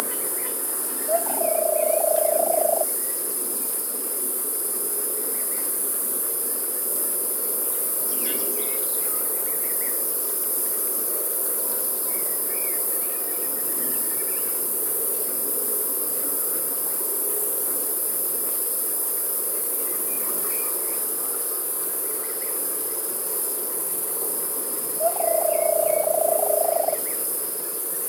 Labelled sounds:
Versicolored Barbet (Eubucco versicolor)
- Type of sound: song
- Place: La Paz: Death Road between Unduavi and Yolosa, Bolivia
- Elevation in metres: 1800
- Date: 2023-12-22 11:59